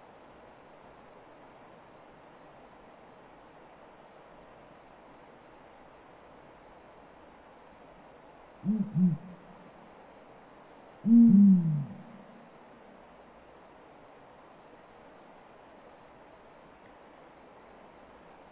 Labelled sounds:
Blakiston's Fish Owl (Bubo blakistoni)
- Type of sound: duet